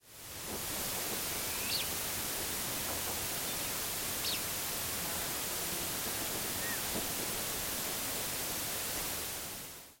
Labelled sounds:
Richard's Pipit (Anthus richardi)
- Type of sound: alarm call, flight call
- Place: Paul do Boquilobo, Golegã, Santarém District, Portugal
- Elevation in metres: 20
- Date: 2017-10-28 18:30